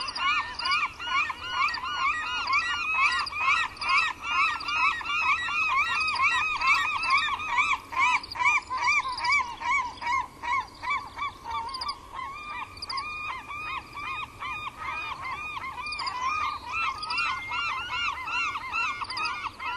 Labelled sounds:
Glaucous-winged Gull (Larus glaucescens)
- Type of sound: call